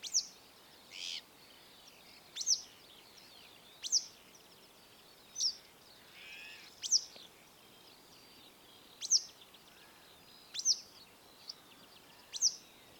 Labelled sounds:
Western Yellow Wagtail (Motacilla flava)
- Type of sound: alarm call